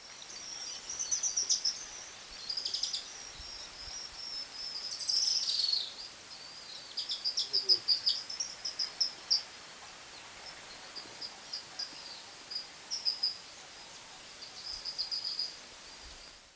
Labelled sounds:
Little Swift (Apus affinis)
- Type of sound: begging call, call
- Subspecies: galilejensis
- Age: juvenile
- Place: Las Geel, Woqooyi Galbeed, Somaliland, Somalia
- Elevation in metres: 1000
- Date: 2014-04-05 09:30
- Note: Adults calling when coming to feed nestlings; constant soft begging calls can be heard. Same site as XC173032, Las Geel archeological site with +9000 year-old rock paintings. The Little Swifts breed in several small colonies within the cave entrances